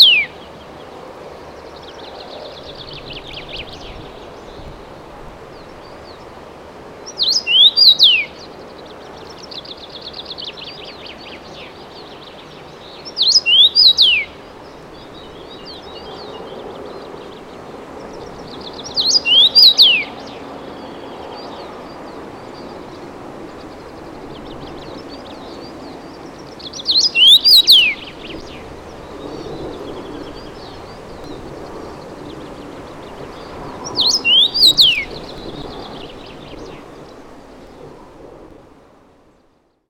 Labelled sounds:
Common Rosefinch (Carpodacus erythrinus)
- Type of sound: song